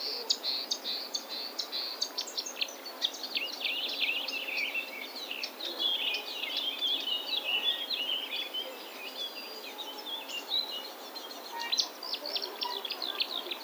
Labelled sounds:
Marsh Warbler (Acrocephalus palustris)